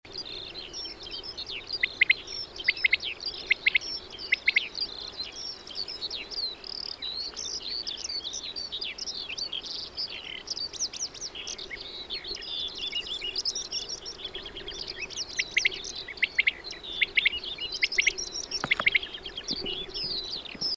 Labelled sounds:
Common Quail (Coturnix coturnix)
- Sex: male
- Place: Meixide, Montalegre, Vila Real, Portugal
- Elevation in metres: 950
- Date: 2016-06-21 09:00